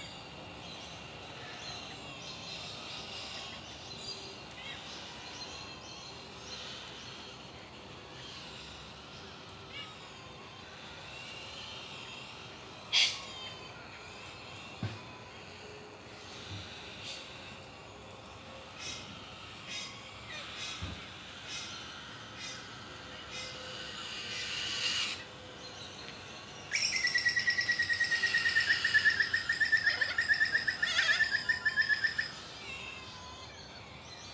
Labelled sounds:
Little Corella (Cacatua sanguinea)